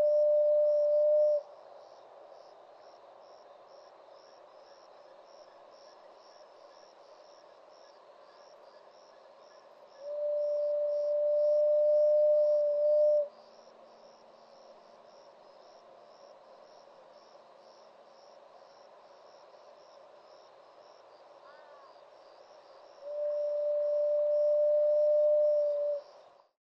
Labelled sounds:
Buff-spotted Flufftail (Sarothrura elegans)
- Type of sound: song